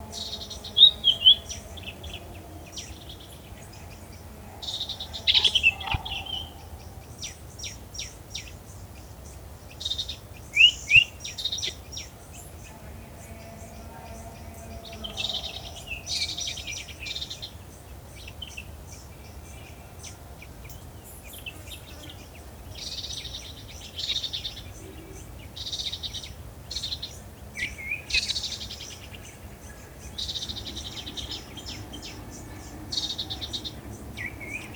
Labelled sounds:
Common Iora (Aegithina tiphia)
- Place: Varadhamanathi dam, Palani, Tamil Nadu, India
- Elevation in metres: 360
- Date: 2021-01-17 11:49
- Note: Recorded at Varadhamanathi dam, located in the lower elevation of The Palani Hills, Western Ghats